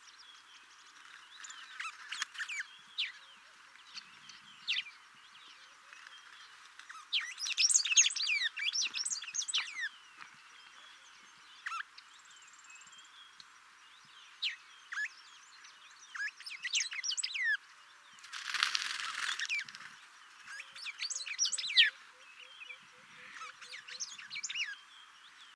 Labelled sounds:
Chestnut-crowned Sparrow-Weaver (Plocepasser superciliosus)
- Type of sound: song